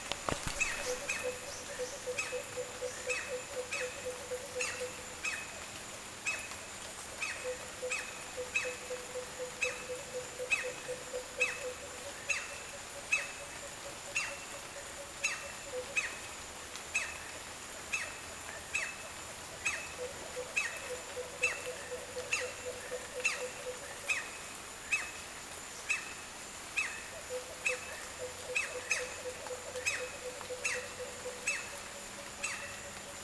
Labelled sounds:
White-bellied Woodpecker (Dryocopus javensis)
- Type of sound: call
- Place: Klias Forest Reserve, Beaufort, Sabah, Malaysia
- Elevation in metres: 10
- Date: 2017-04-09 16:00